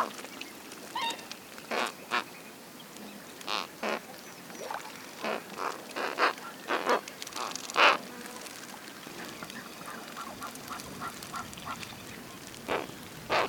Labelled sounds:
Lesser Flamingo (Phoeniconaias minor)
- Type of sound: call